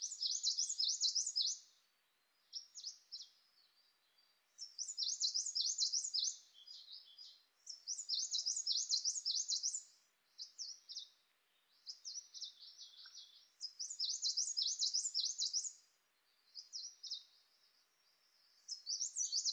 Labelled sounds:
Claudia's Leaf Warbler (Phylloscopus claudiae)
- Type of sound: song